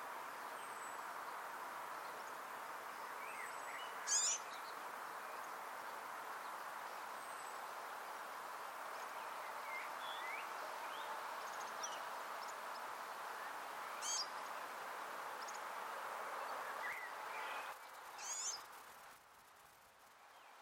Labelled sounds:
European Serin (Serinus serinus)
- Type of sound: call